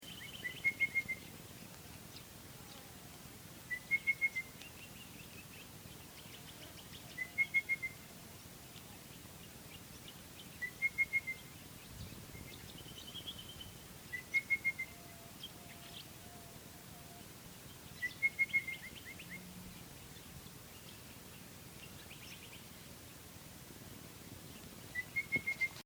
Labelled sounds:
Red-browed Pardalote (Pardalotus rubricatus)
- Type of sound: song
- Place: Waterbank, Western Australia, Australia
- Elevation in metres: 110
- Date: 2013-04-13 11:14